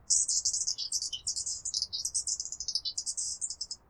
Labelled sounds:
Sparkling Violetear (Colibri coruscans)
- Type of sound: flight call
- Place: Tocancipá, Cundinamarca, Colombia
- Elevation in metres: 2600
- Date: 2018-12-22 17:30
- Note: Ave perchada en Smallanthus pyramidalis vuela y produce el sonido